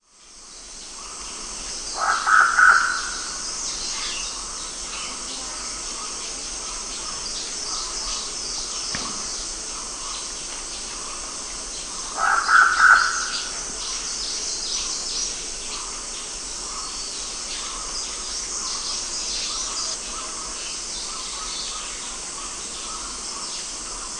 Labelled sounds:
Grey Peacock-Pheasant (Polyplectron bicalcaratum)
- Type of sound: call
- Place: Umphang Trail, Chong Yen, Mae Wong NP, Thailand
- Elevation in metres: 1230
- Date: 2014-03-19 09:30
- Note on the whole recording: Unknown species at 1:20